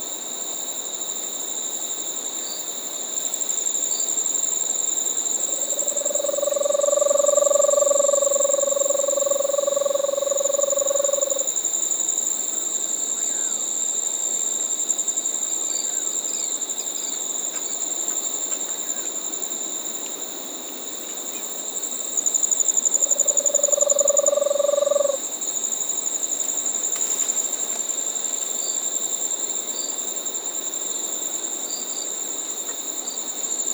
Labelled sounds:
Eastern Screech Owl (Megascops asio)
- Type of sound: song